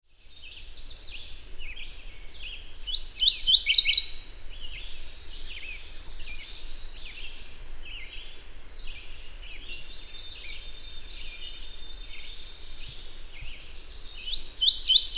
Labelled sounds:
Mourning Warbler (Geothlypis philadelphia)
- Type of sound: song
- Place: Lavell Township (near Zim), St. Louis County, Minnesota, United States
- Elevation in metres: 400
- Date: 2021-06-18 05:11